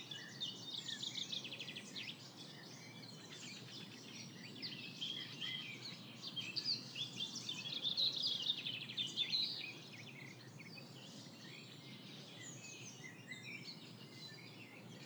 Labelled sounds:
Eurasian Blackcap (Sylvia atricapilla)